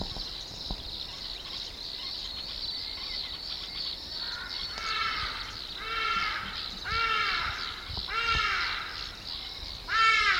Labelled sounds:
Hadada Ibis (Bostrychia hagedash)
- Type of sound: call
- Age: adult
- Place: Armika along Vetriver, Wesselsbron, Free State, South Africa
- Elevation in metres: 1300
- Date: 2020-10-22 18:30